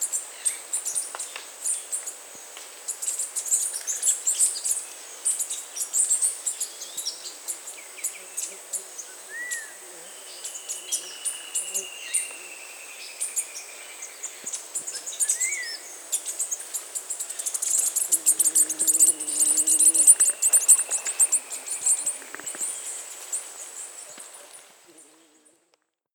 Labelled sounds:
Opal-crowned Tanager (Tangara callophrys)
- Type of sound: call